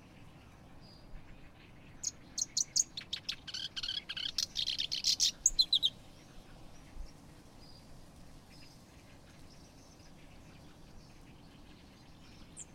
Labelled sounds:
Black-browed Reed Warbler (Acrocephalus bistrigiceps)
- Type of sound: song